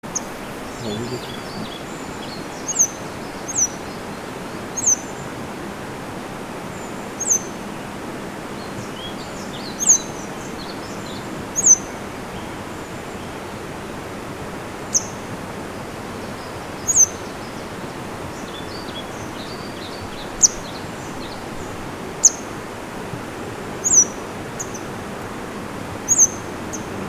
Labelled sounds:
Grey Wagtail (Motacilla cinerea)
- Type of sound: call
- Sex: male
- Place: Beloretskiy rayon, Respublika Bashkortostan, Russian Federation
- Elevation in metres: 440
- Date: 2016-05-07 06:30